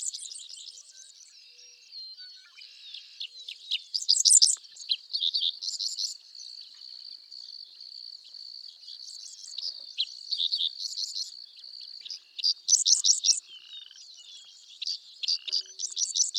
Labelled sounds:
Dickcissel (Spiza americana)
- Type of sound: dawn song